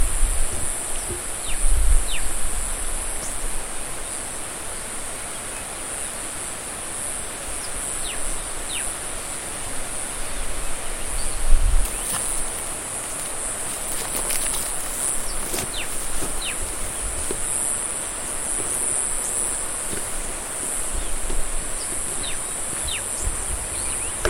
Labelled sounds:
Buff-breasted Wren (Cantorchilus leucotis)
- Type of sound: call
- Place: Distracción, La Guajira, Colombia
- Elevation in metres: 500
- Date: 2016-06-30 07:00
- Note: A male singing on forest edge near a trail bordered by schurbs and dry forest. Recording distance was 20 aprox 20 meters